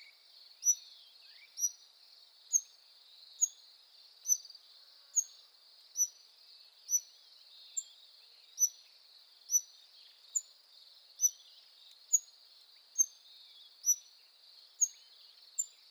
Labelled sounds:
Blue-throated Mountaingem (Lampornis clemenciae)
- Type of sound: song